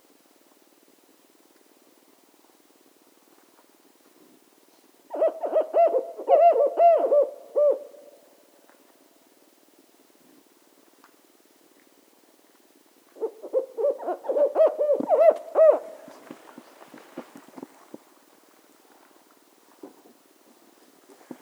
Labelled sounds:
Fulvous Owl (Strix fulvescens)
- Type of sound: song